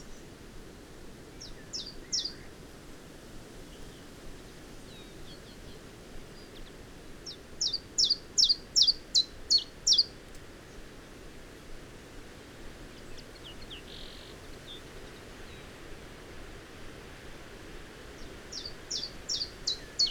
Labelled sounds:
Common Chiffchaff (Phylloscopus collybita)
- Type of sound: song